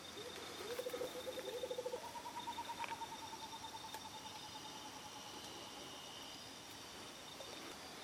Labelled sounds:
Tropical Screech Owl (Megascops choliba)
- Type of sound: call
- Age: adult
- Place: Caturaí-Goiás Rio dos peixes, Brazil
- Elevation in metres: 700
- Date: 2023-05-09 6:01
- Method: in the hand